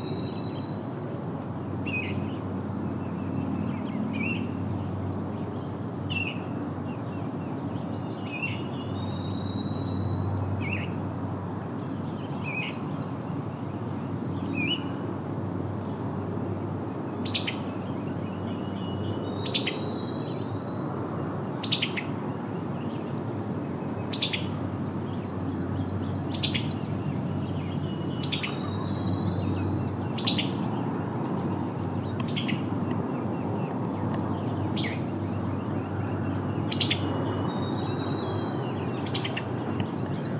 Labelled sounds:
Summer Tanager (Piranga rubra)